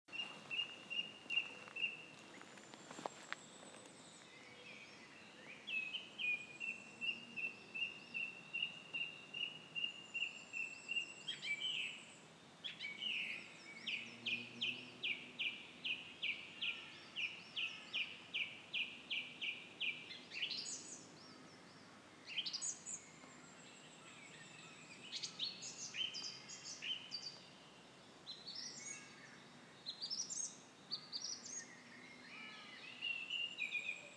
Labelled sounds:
Song Thrush (Turdus philomelos)
- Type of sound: song
- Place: Königstuhl Heidelberg, Germany
- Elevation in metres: 250
- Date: 2017-05-06 11:58